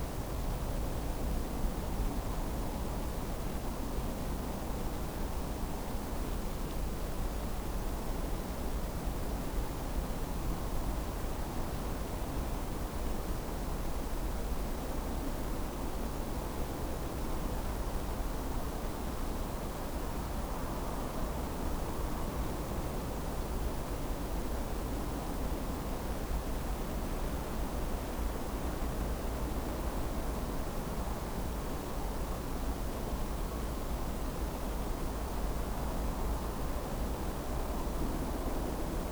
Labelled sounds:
Long-eared Owl (Asio otus)